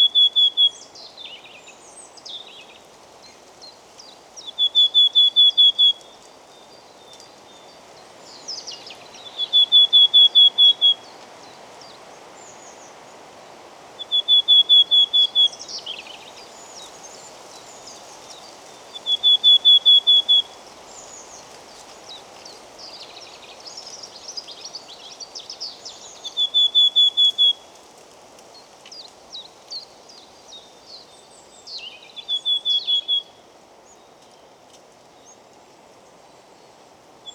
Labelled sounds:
Willow Tit (Poecile montanus)
- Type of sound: song